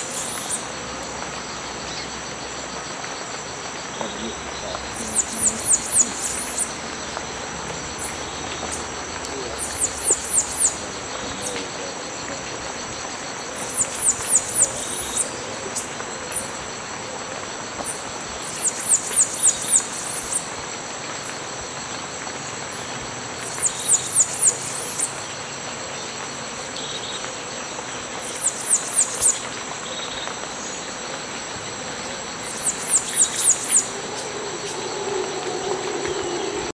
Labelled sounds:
Bananaquit (Coereba flaveola)
- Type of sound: song